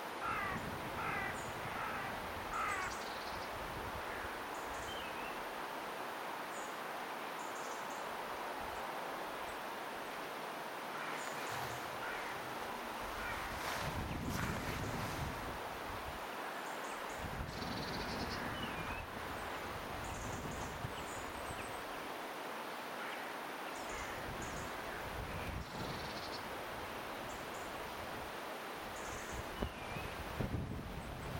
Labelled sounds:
Grey Plover (Pluvialis squatarola)
- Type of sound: flight call
- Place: Hervester Bruch, Dorsten (Recklinghausen), Germany
- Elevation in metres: 30
- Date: 2022-10-02 09:15
- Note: migrating west, seen well